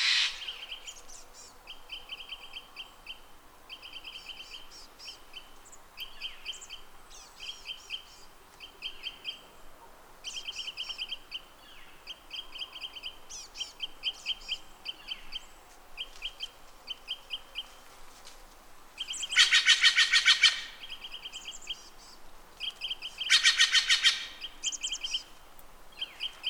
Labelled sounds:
Steller's Jay (Cyanocitta stelleri)
- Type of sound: call